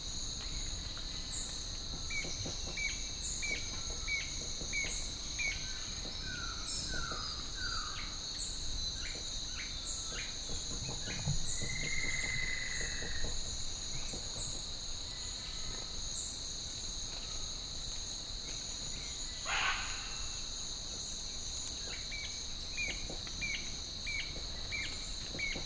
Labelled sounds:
Yellow-throated Antwren (Myrmotherula ambigua)